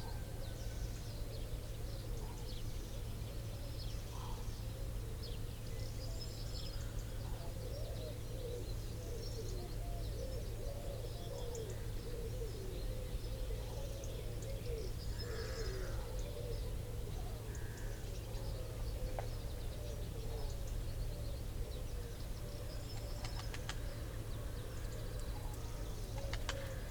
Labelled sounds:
Common Wood Pigeon (Columba palumbus)